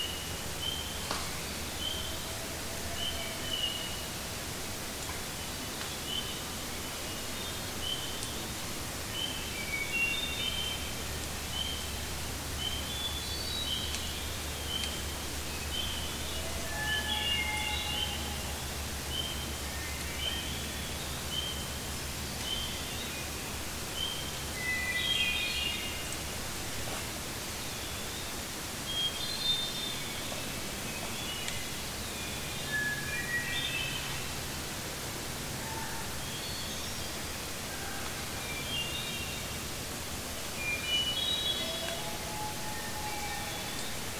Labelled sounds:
Hermit Thrush (Catharus guttatus)